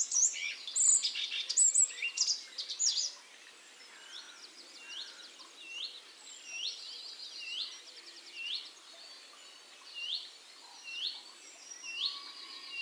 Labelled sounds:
Common Redstart (Phoenicurus phoenicurus)
- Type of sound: song